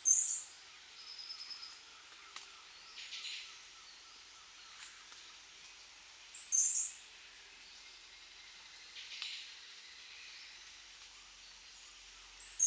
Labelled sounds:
Uniform Finch (Haplospiza unicolor)
- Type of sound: song